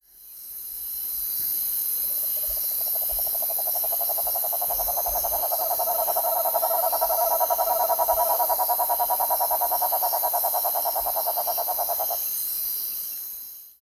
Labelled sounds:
Long-tufted Screech Owl (Megascops sanctaecatarinae)
- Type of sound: duet, song
- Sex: female, male
- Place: Guaraní, Misiónes, Argentina
- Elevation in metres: 360
- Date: 2019-02-09 02:30
- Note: Biosfera Yaboti. Selva Atlántica Interior. En el área del registro se presenta un ambiente de selva secundaria, intervenida, con presencia de Araucaria angustifolia en cercanías